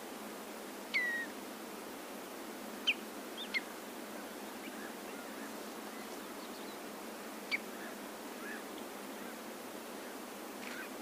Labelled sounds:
Common Redshank (Tringa totanus)